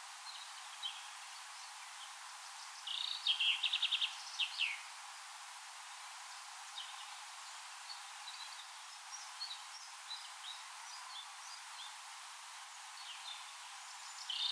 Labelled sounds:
Common Chaffinch (Fringilla coelebs)
- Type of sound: song